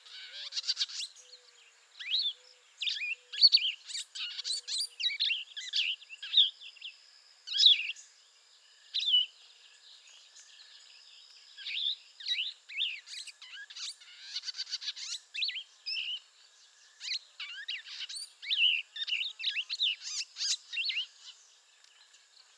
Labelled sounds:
Cassin's Vireo (Vireo cassinii)